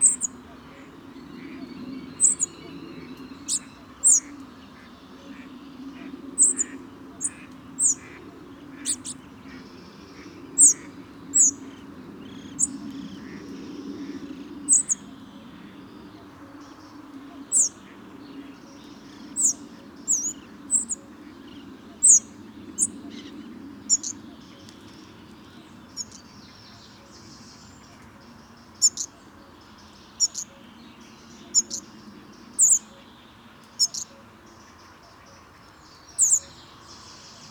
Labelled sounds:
Spotted Flycatcher (Muscicapa striata)
- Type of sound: song